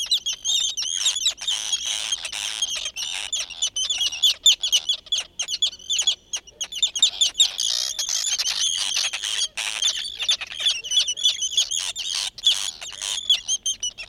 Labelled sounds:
Arctic Tern (Sterna paradisaea)